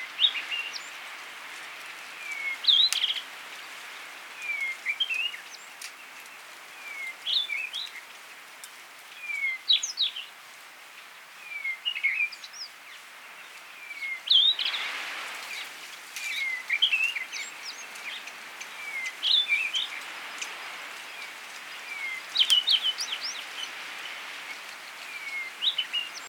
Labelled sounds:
Cape Robin-Chat (Cossypha caffra)
- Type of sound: song